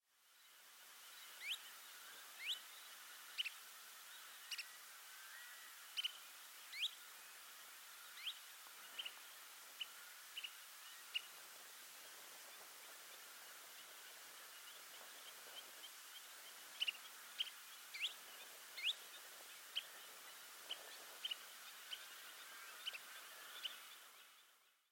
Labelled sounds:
Kentish Plover (Charadrius alexandrinus)
- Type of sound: alarm call, call
- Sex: female
- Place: Tangshan, Hebei, China
- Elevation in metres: 0
- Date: 2013-05-30 18:00
- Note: Call of female close to nest